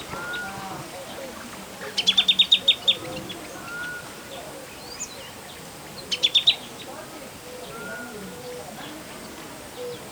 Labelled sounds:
Marico Sunbird (Cinnyris mariquensis)
- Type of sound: call
- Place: West Kochia (near Homa Bay), Rangwe, Homa Bay County, Kenya
- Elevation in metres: 1300
- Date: 2023-06-01 07:30